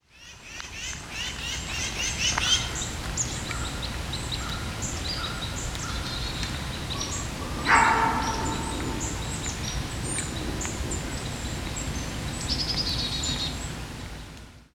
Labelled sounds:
Red Crossbill (Loxia curvirostra)
- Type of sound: call
- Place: Evansburg State Park, Montgomery County, Pennsylvania, United States
- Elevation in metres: 60
- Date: 2012-11-15 09:32
- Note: Determined to be Type 10 by Matthew Young